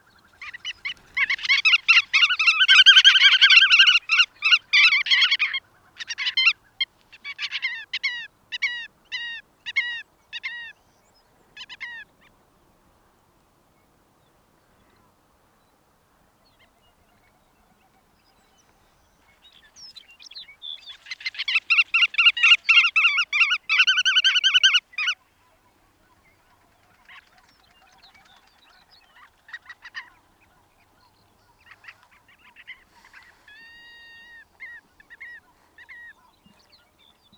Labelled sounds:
Bar-tailed Godwit (Limosa lapponica)
- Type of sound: call